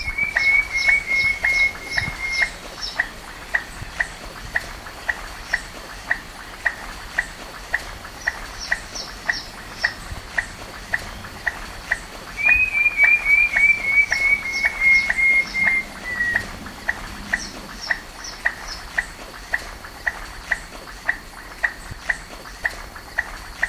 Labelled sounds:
Flutist Wren (Microcerculus ustulatus)
- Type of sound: song
- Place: La Escalera, Bolívar, Venezuela
- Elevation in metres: 1400
- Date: 2009-04-12 00:00